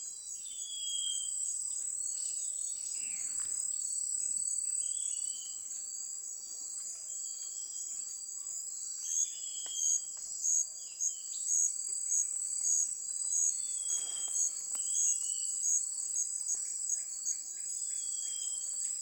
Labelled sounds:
Collared Gnatwren (Microbates collaris)
- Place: Presidente Figueiredo, Amazonas, Brazil
- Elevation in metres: 130
- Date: 2020-12-24 08:30